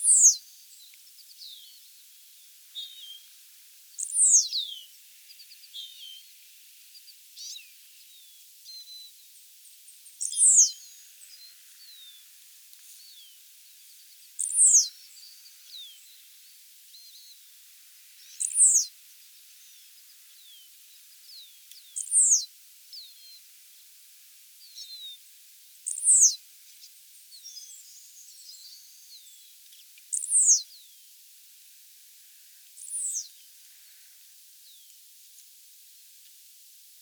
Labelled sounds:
Blue-black Grassquit (Volatinia jacarina)
- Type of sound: song